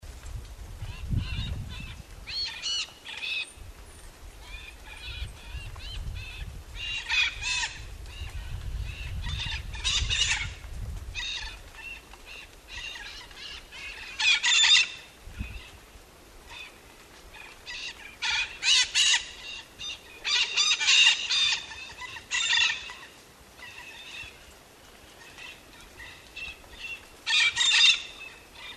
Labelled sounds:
Golden-plumed Parakeet (Leptosittaca branickii)
- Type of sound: call
- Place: Bosque Protector Cooperativa Jima, Gualaquiza, Morona Santiago, Ecuador
- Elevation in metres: 3000
- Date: 2013-04-14 17:30
- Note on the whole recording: Esta grabación corresponde al mismo grupo de aves de la grabación XC130612 en este sitio se observó a un par de individuos utilizando un arbol seco de al menos 15 m como refugio o nido?